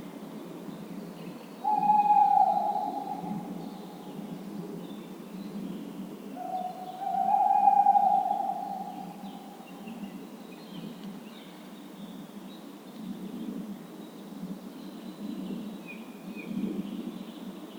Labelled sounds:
Tawny Owl (Strix aluco)
- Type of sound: song